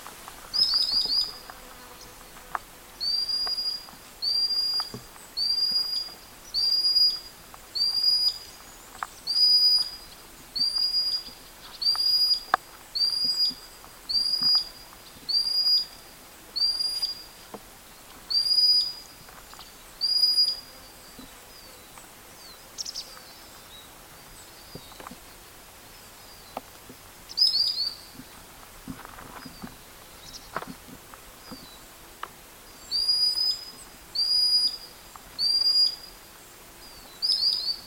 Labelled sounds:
Common Sandpiper (Actitis hypoleucos)
- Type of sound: call
- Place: Åkerö, Timrå Municipality, Västernorrlands län, Sweden
- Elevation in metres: 0
- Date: 2018-07-21 07:30
- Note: I don't know if it is a song or call, or an alarm call. Early morning on the beach. I hear the bird and I go to try to get a picture. But the bird take of hiding in the forest. I could hear the bird very close to me, but I could not see it. I sat down trying to play my recording to get the bird to come out so I could get a picture. The bird never came out so I went to have another look and the bird was sitting on a branch calling or singing and I could take a picture I got help from BirdForum to identify the bird